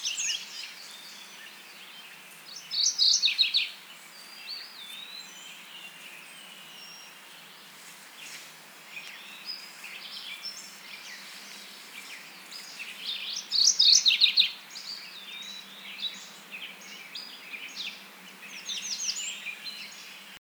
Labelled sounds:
Mourning Warbler (Geothlypis philadelphia)